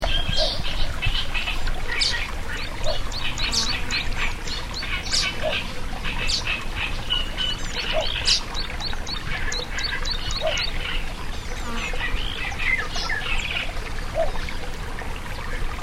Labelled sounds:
Little Bittern (Ixobrychus minutus)
- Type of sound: call
- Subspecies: payesii
- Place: Nylsvley Nature Reserve, South Africa
- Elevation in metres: 1110
- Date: 2009-12-21 08:38